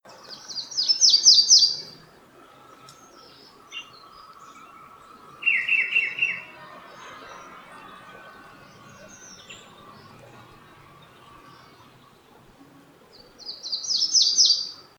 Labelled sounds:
Slate-throated Whitestart (Myioborus miniatus)
- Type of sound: call
- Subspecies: hellmayri
- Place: Guatemala El Astillero, Reserva Comunal, San Bartolomé Milpas Altas, Sacatepequez, Guatemala
- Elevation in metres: 2300
- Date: 2013-04-19 07:30